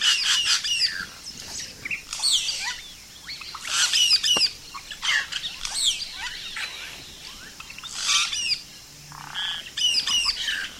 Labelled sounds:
Yellow-rumped Cacique (Cacicus cela)
- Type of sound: song